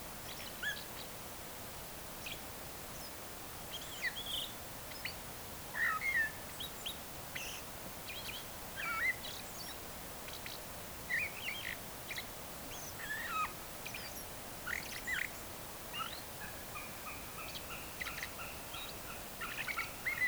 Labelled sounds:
Common Blackbird (Turdus merula)